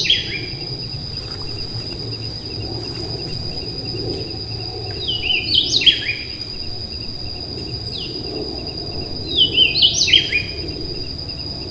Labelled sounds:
Speckle-breasted Wren (Pheugopedius sclateri)
- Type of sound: song